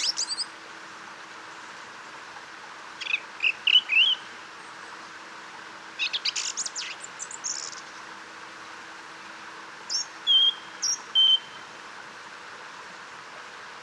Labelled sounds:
Song Thrush (Turdus philomelos)
- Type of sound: song